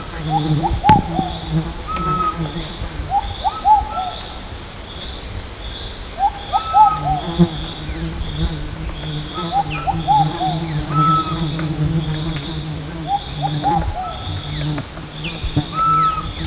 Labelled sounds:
Ruddy Pigeon (Patagioenas subvinacea)
- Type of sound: call
- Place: Cocha Cashu Biological Station, Manu National Park, Peru
- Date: 2001-09-08
- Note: series of calls. Habitat: Evergreen lowland forest, Flood plain forest. Ref: CC6B189